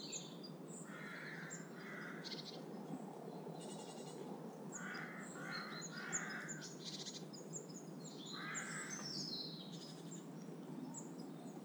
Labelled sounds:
Carrion Crow (Corvus corone)